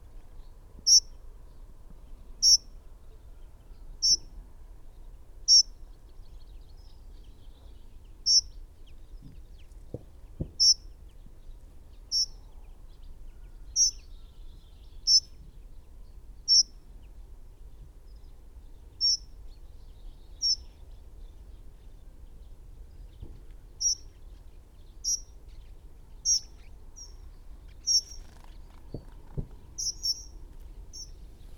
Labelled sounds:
Dunnock (Prunella modularis)
- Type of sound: call
- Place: Ryedale District (near West Lutton), North Yorkshire, England, United Kingdom
- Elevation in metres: 90
- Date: 2014-02-10 08:37